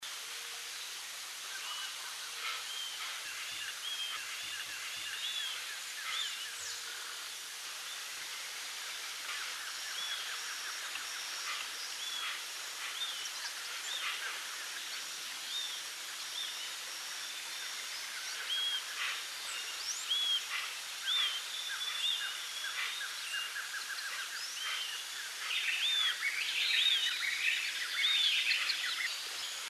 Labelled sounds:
Grey-crowned Flatbill (Tolmomyias poliocephalus)
- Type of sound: song
- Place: Barreira do Campo, Rio Araguaia, Santana do Araguaia, Pará, Brazil
- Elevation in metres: 170
- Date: 2004-04-28 9:21
- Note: DCB 470-18p